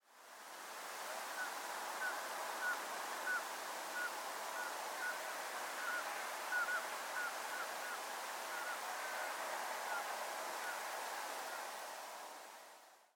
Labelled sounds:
Common Scoter (Melanitta nigra)
- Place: Bekemaheerd, Groningen, Groningen, Netherlands
- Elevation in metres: 0
- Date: 2024-04-08 01:00